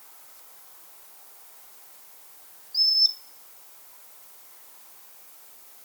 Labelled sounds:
Common Sandpiper (Actitis hypoleucos)
- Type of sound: call, nocturnal flight call
- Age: adult
- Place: Ida Gerhard, Netherlands
- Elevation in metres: 10
- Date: 2022-05-15 01:14
- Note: uncommon one-note flight call